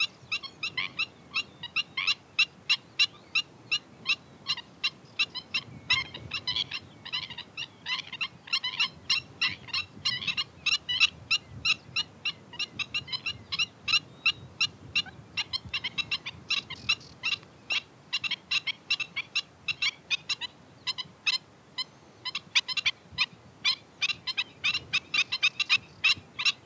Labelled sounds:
Black-winged Stilt (Himantopus himantopus)